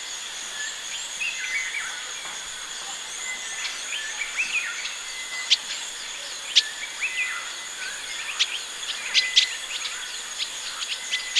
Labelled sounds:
Wire-tailed Swallow (Hirundo smithii)